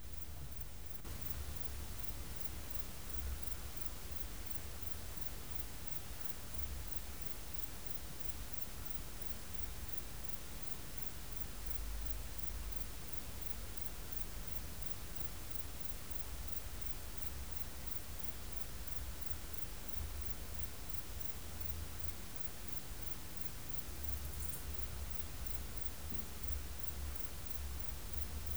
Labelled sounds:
Bog Bush-cricket (Metrioptera brachyptera)
- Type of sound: calling song
- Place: Niedersachsen, Lüneburger Heide bei Soltau, Germany
- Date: 1981-08-31